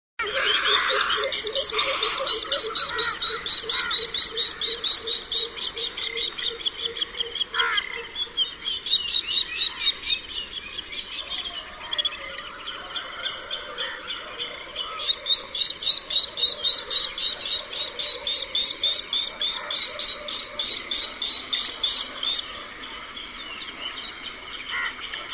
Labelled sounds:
Bronze-winged Jacana (Metopidius indicus)
- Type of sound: call
- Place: Bardez (near Penha de França), North Goa, Goa, India
- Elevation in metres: 20
- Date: 2017-12-02 06:30